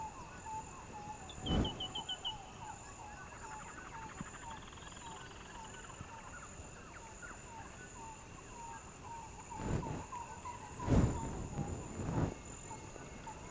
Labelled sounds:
Grey-breasted Crake (Laterallus exilis)
- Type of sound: call, song
- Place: Floresta Estadual do Antimary - Sena Madureira, Acre, Brazil
- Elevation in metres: 200
- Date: 2017-11-16 06:00